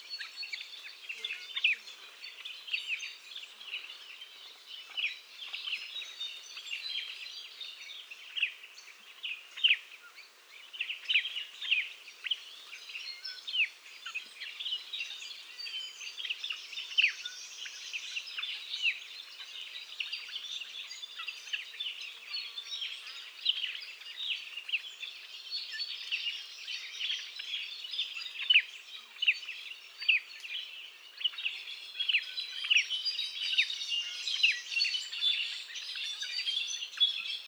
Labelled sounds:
Grey Silky-flycatcher (Ptiliogonys cinereus)
- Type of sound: call